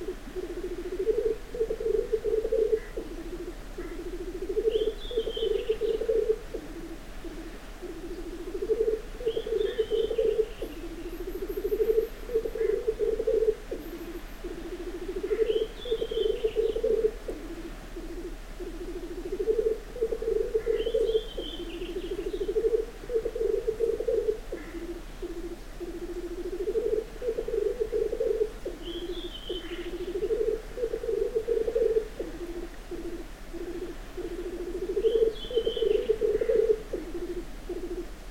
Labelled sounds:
Black Grouse (Lyrurus tetrix)